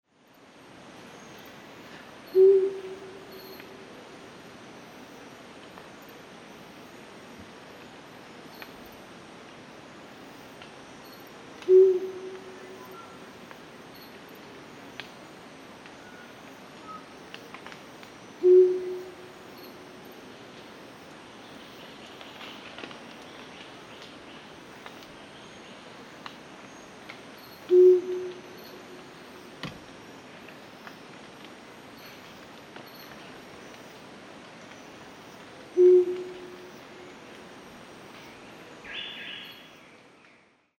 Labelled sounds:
Ivory-billed Coucal (Centropus menbeki)
- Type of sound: song
- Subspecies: menbeki
- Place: Frieda River Plains, East Sepik Province, Papua New Guinea
- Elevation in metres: 50
- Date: 2010-06-11 09:30